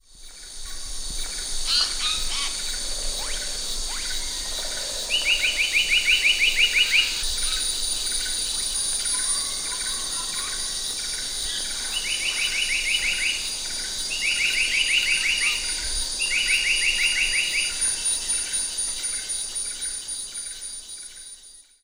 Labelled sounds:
Blyth's Paradise Flycatcher (Terpsiphone affinis)
- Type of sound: song
- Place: Ulu Segama, Sabah, Borneo, Malaysia
- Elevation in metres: 300